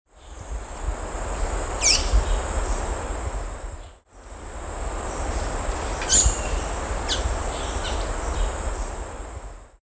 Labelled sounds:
Blue-grey Tanager (Thraupis episcopus)
- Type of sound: call
- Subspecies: quaesita
- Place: Esmeraldas: Playa de Oro, village and vicinity, Río Santiago, Ecuador
- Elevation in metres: 60